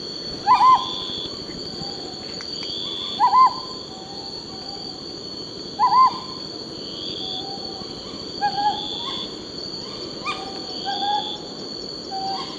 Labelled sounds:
Ryukyu Scops Owl (Otus elegans)
- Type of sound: call, duet
- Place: Orchid Island, Taiwan
- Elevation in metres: 60
- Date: 2020-04-21 19:30